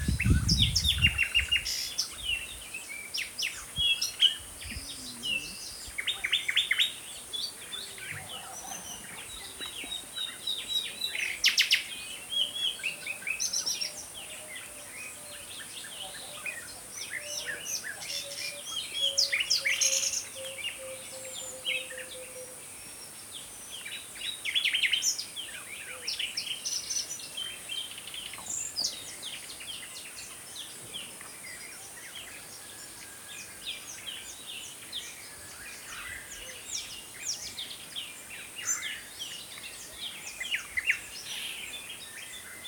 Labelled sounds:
Common Nightingale (Luscinia megarhynchos)
- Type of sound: song